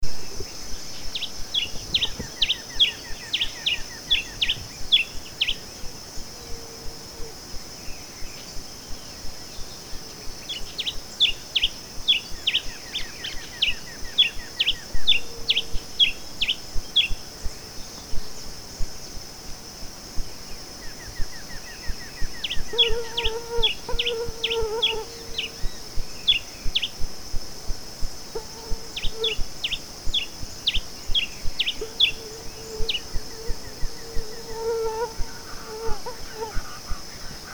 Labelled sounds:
White-lined Tanager (Tachyphonus rufus)
- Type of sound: song
- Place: Tres Marías, Formosa, Argentina
- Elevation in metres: 60
- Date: 2012-11-23 09:00
- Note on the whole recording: Male singing from a tree top